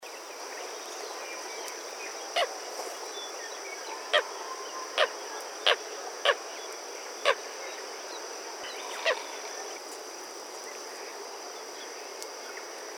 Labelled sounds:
Hawaiian Coot (Fulica alai)
- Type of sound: call
- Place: Hanalei NWR, Kauai County, Hawaii, United States
- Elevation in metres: 10
- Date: 2015-04-06 09:30
- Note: Natural vocalizations from one of several swimming in taro fields